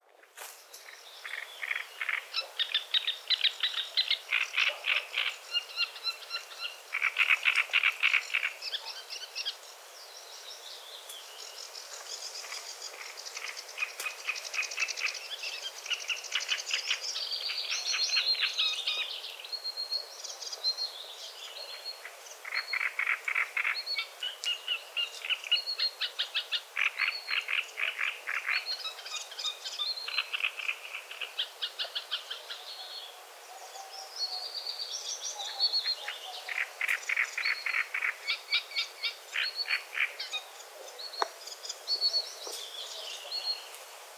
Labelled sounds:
Great Reed Warbler (Acrocephalus arundinaceus)
- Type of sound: song
- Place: Kirkkojärvi, Hamina, Kymenlaakso, Finland
- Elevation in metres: 0
- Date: 2017-05-27 11:50